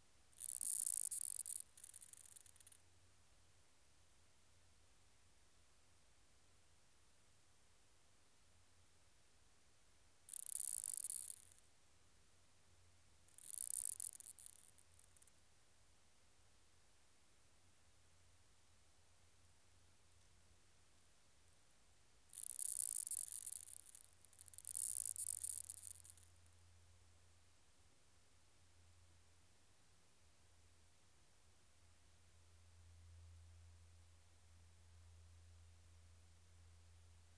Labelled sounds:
Stripe-winged Grasshopper (Stenobothrus lineatus)